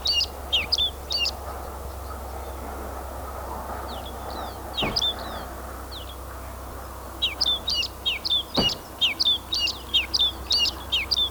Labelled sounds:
Tibetan Snowfinch (Montifringilla henrici)
- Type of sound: song
- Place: Golog, Qinghai, China
- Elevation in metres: 4300
- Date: 2013-06-17 12:00
- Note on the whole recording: Approximate location, recorded in a pass near Wenquan